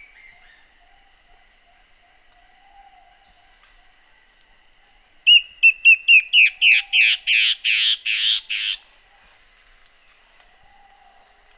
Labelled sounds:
Imeri Warbling Antbird (Hypocnemis flavescens)
- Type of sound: song